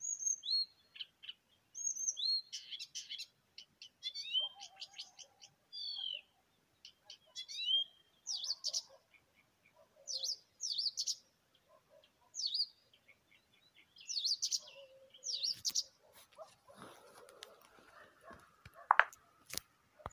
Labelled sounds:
Blyth's Reed Warbler (Acrocephalus dumetorum)